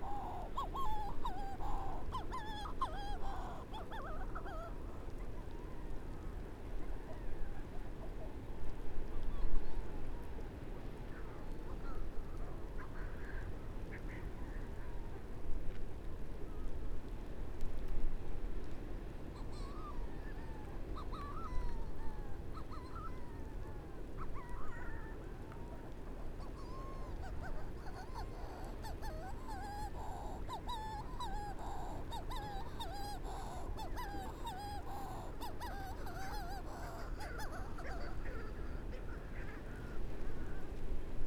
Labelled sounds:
Manx Shearwater (Puffinus puffinus)
- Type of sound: call